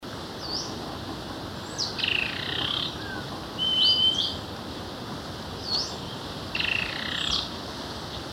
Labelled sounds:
Loja Tyrannulet (Zimmerius flavidifrons)
- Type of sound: call
- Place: Loja: Bosque de Hanne, 2 km WSW Utuana, Ecuador
- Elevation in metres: 2420
- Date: 2000-02-05